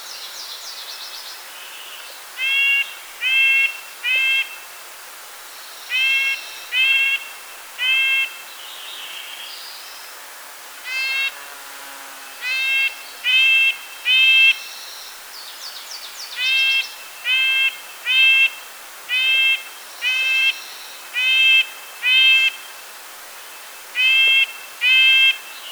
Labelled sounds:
Red-breasted Nuthatch (Sitta canadensis)
- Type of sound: song